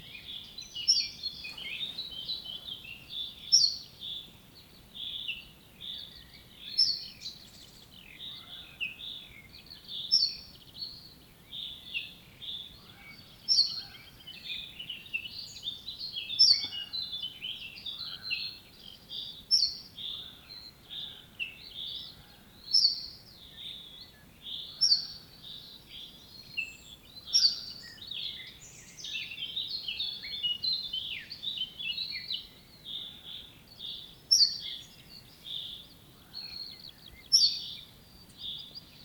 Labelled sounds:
Ortolan Bunting (Emberiza hortulana)
- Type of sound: call
- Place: Dahme-Spreewald (near Heidesee), Brandenburg, Germany
- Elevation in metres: 40
- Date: 2018-06-18 07:47